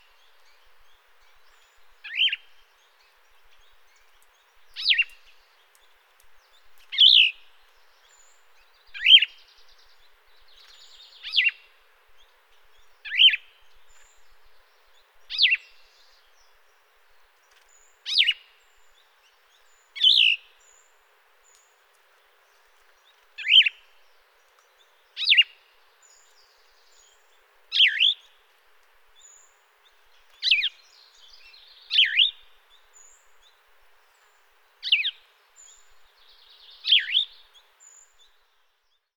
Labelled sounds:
Plumbeous Vireo (Vireo plumbeus)
- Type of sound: song